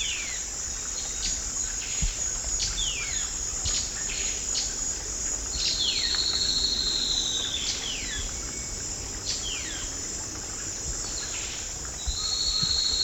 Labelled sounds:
Spot-winged Antbird (Myrmelastes leucostigma)
- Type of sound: song